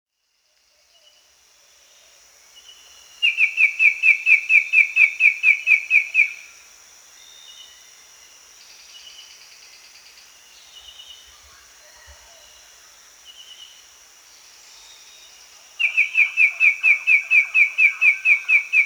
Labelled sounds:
Black-headed Antbird (Percnostola rufifrons)
- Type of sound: song
- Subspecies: jensoni
- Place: Sabalillo, Loreto, Peru
- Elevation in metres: 100
- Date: 2006-08-17 6:30